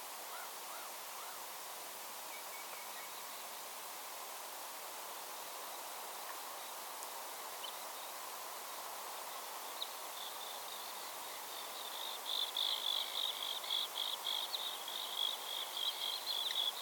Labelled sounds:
Wood Sandpiper (Tringa glareola)